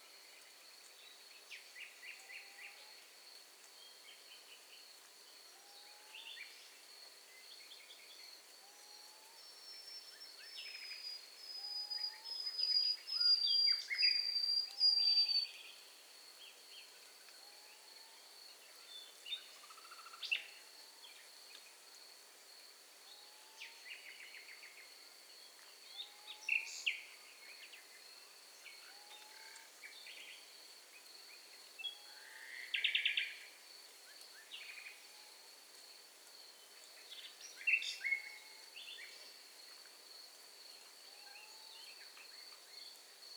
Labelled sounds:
Common Nightingale (Luscinia megarhynchos)